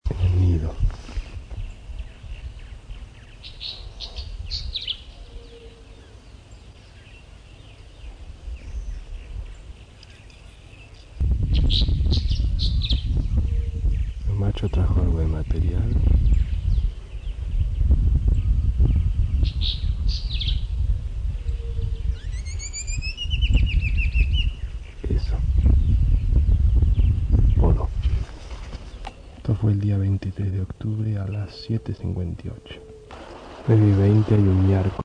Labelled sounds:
Green-backed Becard (Pachyramphus viridis)
- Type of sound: song
- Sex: male
- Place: Parque Nacional El Palmar, Colón, Entre Ríos, Argentina
- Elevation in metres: 30
- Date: 1984-10-23 08:00
- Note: Song of a nest-building male becard. The nest was located high in a timbó tree near the park headquarters. Both sexes built the nest. This was (I believe) the first nesting record of the species for Entre Ríos. The species slightly expanded its range southwards in in the 1980s